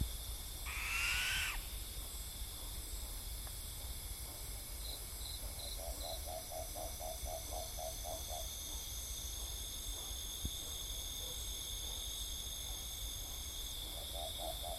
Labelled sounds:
Eastern Barn Owl (Tyto javanica)
- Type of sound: song
- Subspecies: delicatula
- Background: "Alor Boobook" (Ninox boobook plesseni)
- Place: Apui, Alor, Indonesia
- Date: 2014-04-05 21:37